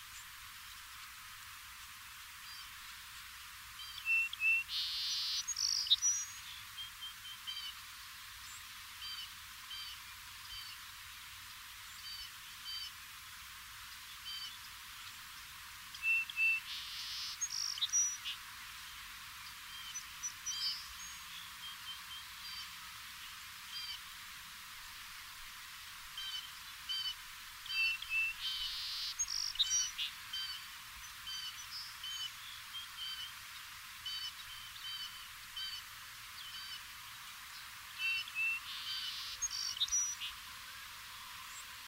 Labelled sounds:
Song Sparrow (Melospiza melodia)
- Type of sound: song